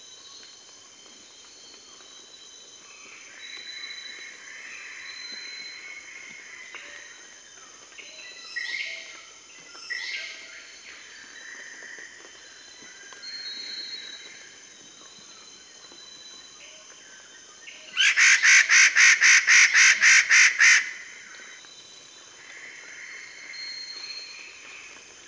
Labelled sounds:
Standardwing (Semioptera wallacii)
- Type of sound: song